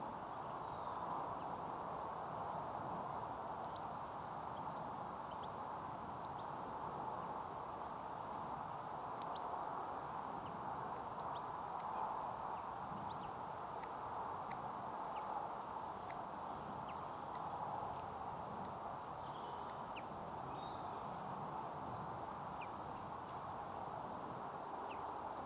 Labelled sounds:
European Goldfinch (Carduelis carduelis)
- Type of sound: flight call
- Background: Hawfinch (Coccothraustes coccothraustes)
- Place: Gambaiseuil, Yvelines, Île-de-France, France
- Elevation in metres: 150
- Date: 2018-02-18 08:00